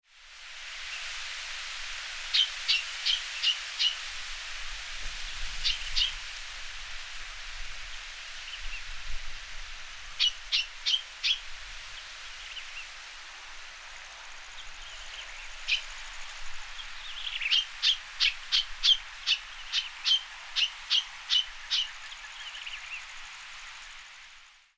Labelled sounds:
Lesser Swamp Warbler (Acrocephalus gracilirostris)
- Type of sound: call
- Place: Green Acres Farm, Machadodorp, Mpumalanga, South Africa
- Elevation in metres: 1600
- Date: 2015-11-07 07:00
- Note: Unseen bird calling rather intensely from just with a stand of mixed Typha rushes and Phragmites reeds standing in shallow water near the inlet of a dam. Not sure if this is an alarm call - perhaps breeding nearby. Was very windy, so recording somewhat filtered